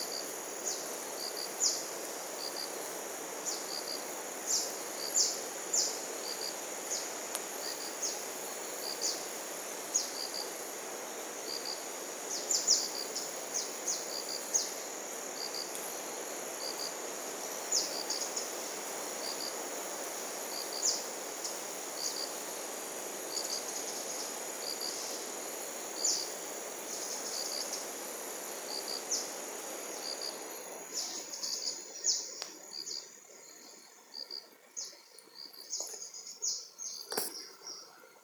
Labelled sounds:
Crimson-backed Sunbird (Leptocoma minima)
- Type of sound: call